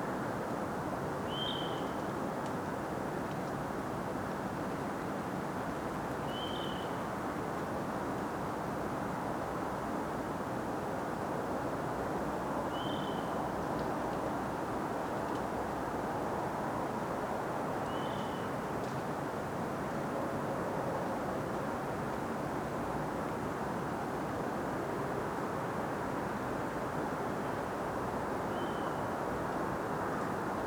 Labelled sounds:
Water Rail (Rallus aquaticus)